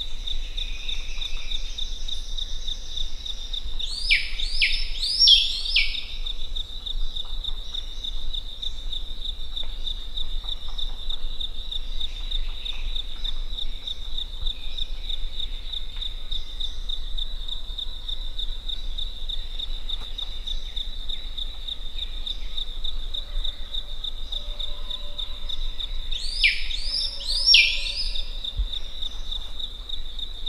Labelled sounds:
Cinnamon-vented Piha (Lipaugus lanioides)
- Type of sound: song